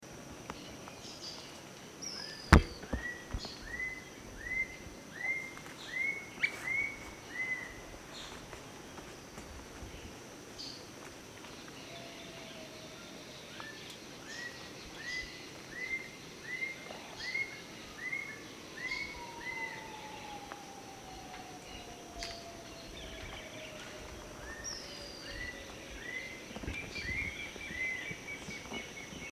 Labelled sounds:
Plain Inezia (Inezia inornata)
- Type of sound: call
- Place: Puerto Hamburgo, Riberalta, Beni, Bolivia
- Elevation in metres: 130
- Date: 2018-07-21 07:00